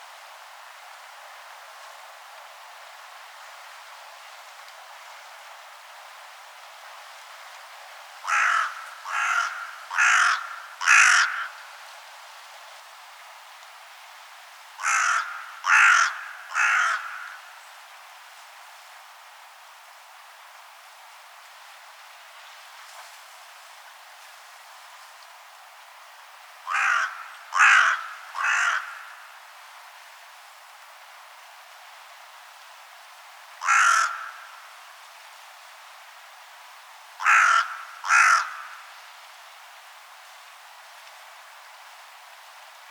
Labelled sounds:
Hooded Crow (Corvus cornix)
- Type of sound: call